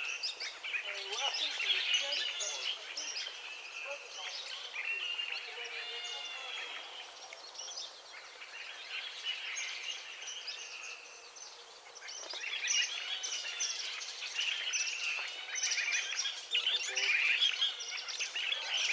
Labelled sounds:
Reunion Bulbul (Hypsipetes borbonicus)